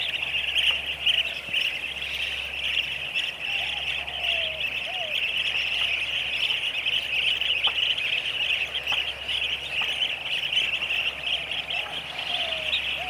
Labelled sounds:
Blue-tailed Bee-eater (Merops philippinus)
- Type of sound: call
- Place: Jinhu Township, Kinmen County, Taiwan
- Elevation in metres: 30
- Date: 2018-04-29 16:40